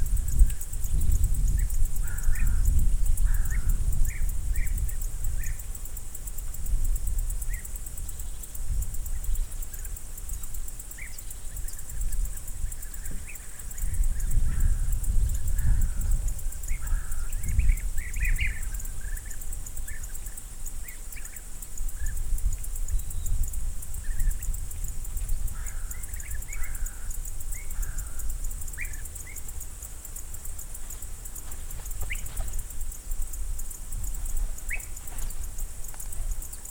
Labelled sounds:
European Bee-eater (Merops apiaster)